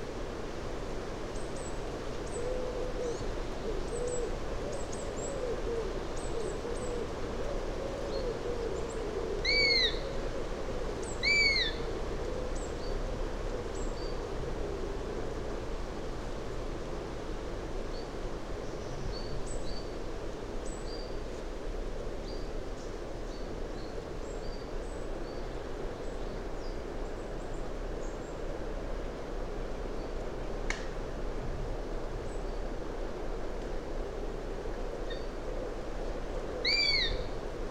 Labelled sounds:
Eurasian Sparrowhawk (Accipiter nisus)
- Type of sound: begging call